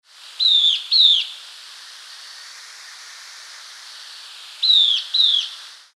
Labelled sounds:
Euler's Flycatcher (Lathrotriccus euleri)
- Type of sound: song
- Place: Yaguarete Forest, Paraguay
- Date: 2000-08-11